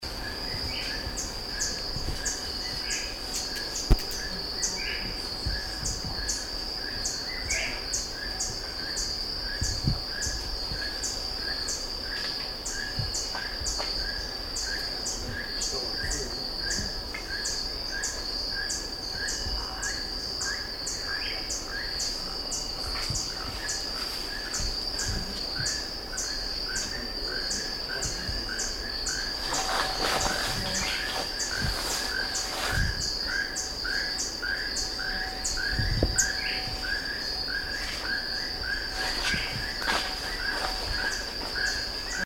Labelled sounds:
Santa Marta Blossomcrown (Anthocephala floriceps)
- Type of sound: song
- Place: El Dorado Lodge, Santa Marta, Magdalena, Colombia
- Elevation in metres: 1900
- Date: 2013-09-11 06:00